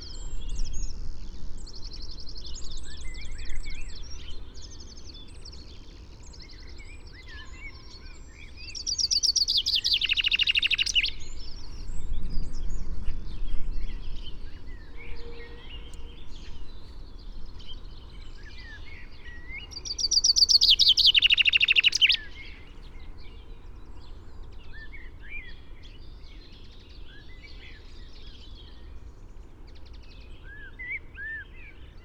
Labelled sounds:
Common Chaffinch (Fringilla coelebs)
- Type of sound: song